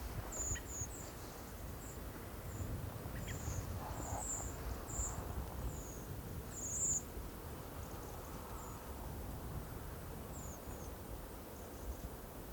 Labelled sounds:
Redwing (Turdus iliacus)
- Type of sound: flight call
- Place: De Cocksdorp, Texel, Noord-Holland, Netherlands
- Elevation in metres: 0
- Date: 2015-10-16 12:00
- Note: about a dozen individuals flying over